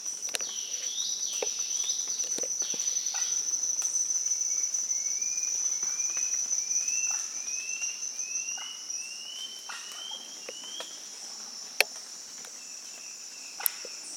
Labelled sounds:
Common Scale-backed Antbird (Willisornis poecilinotus)
- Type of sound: call, song
- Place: Cabo Frio, Amazonas, Brazil
- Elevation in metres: 140
- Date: 2018-06-27 06:29